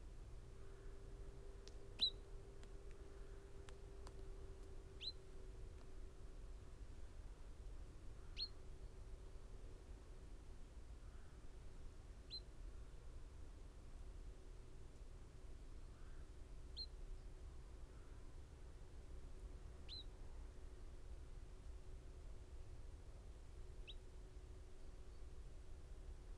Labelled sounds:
Common Chaffinch (Fringilla coelebs)